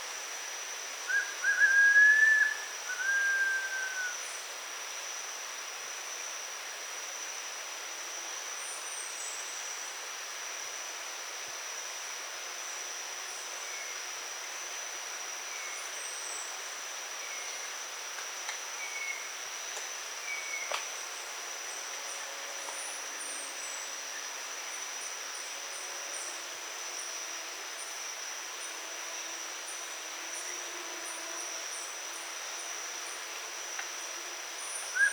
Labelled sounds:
Western Striolated Puffbird (Nystalus obamai)
- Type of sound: song
- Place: Reserva Natural La Isla Escondida, Orito, Putumayo, Colombia
- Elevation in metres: 850
- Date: 2020-12-15 07:00